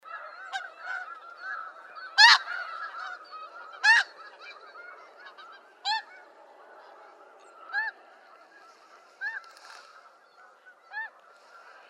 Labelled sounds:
Snow Goose (Anser caerulescens)
- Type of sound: call
- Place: Sonny Bono Salton Sea NWR--Unit 1, Imperial County, California, United States
- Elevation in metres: -70
- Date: 2019-02-06 07:04
- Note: single bird in flight; (flock in background)